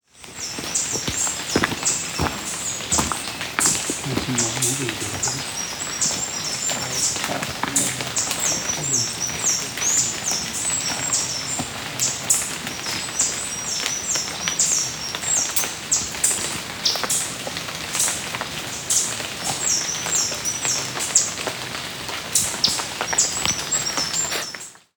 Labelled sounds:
Orange-billed Sparrow (Arremon aurantiirostris)
- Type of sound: call, song
- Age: adult
- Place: La Esmeralda, Santa María Chimalapa, Oaxaca, Mexico
- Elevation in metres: 100
- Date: 2022-11-25 7:47
- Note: Song and Call notes, same individuals as in XC773030